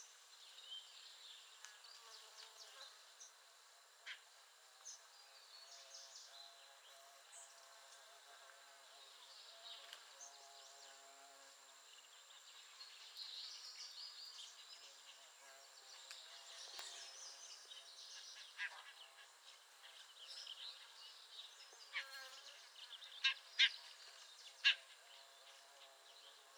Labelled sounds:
Scott's Oriole (Icterus parisorum)